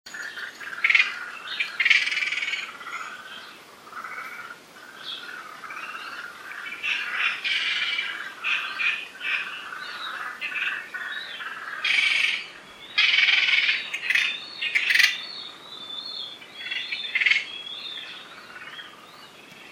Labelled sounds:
Black Noddy (Anous minutus)
- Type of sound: song
- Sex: female, male
- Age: juvenile
- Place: Arquipelago de Fernando de Noronha, Pernambuco, Brazil
- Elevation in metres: 70
- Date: 2018-08-07 8:40